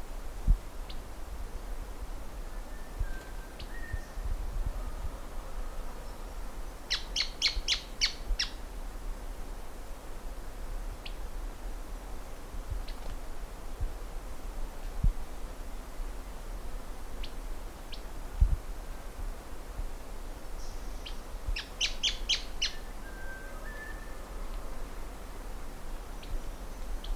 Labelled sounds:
White-throated Tyrannulet (Mecocerculus leucophrys)